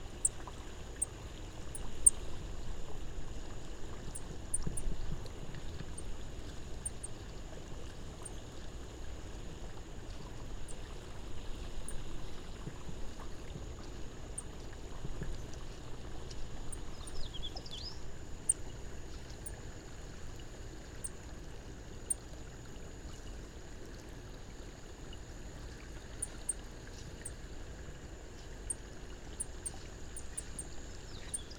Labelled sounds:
Savannah Sparrow (Passerculus sandwichensis)
- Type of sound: call
- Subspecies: atratus
- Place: Ahome, Sinaloa, Mexico
- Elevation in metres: 0
- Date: 2020-07-07 07:00
- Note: wildtronics mono amplified tascam DR05 three bird in the mud looking for food